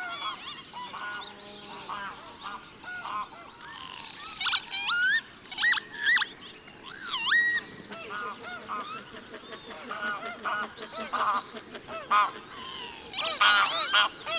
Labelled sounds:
Northern Lapwing (Vanellus vanellus)
- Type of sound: song